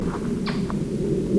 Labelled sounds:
Northern Saw-whet Owl (Aegolius acadicus)
- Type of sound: alarm call
- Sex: male
- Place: Big Santa Anita Canyon, San Gabriel Mountains, Los Angeles County, California, United States
- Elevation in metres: 600
- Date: 2017-01-03 18:44
- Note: Single, loud chirp in response to playback. Some handling noise is also audible. The bird made this sound after producing several "ksew" sounds. Extracted from the same file as XC349083 but recorded about one second after it. There was loud handling noise in between so I trimmed around it. Recorded at an elevation of 2600 feet in a deep canyon with coast live oak, canyon live oak, California bay, and bigleaf maple. Equipment: Sony PCM-M10 recorder, Sennheiser ME62 microphone, and a Telinga 22 inch parabola. Edits to the file: cropped at both ends and amplified by 10 dB. Uploaded because this is a somewhat unusual vocalization by this species and because this is an unusually low elevation